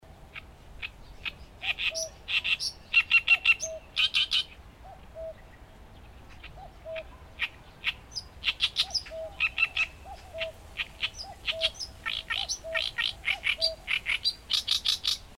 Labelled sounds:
Oriental Reed Warbler (Acrocephalus orientalis)
- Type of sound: alarm call, call, song
- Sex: male
- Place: NIan Tan park, Beijing, China
- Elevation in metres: 50
- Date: 2020-05-31 16:00
- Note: “鸠占鹊巢”, this is an old Chinese idiom means "dove occupying the magpie's nest". recorded with my old Fostex and Rode 4+/ AB